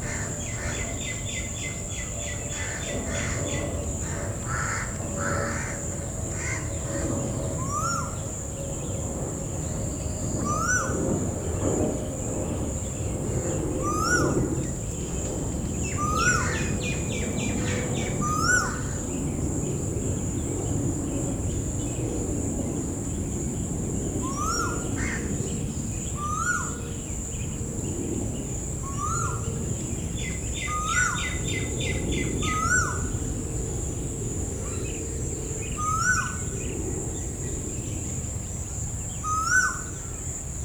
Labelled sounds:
Asian Koel (Eudynamys scolopaceus)
- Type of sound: call